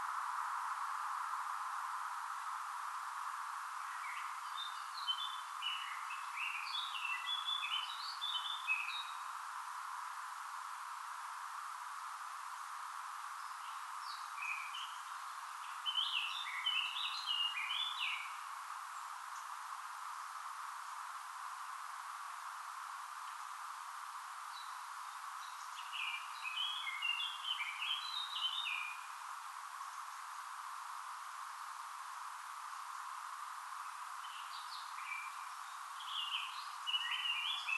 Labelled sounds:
Eurasian Blackcap (Sylvia atricapilla)
- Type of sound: song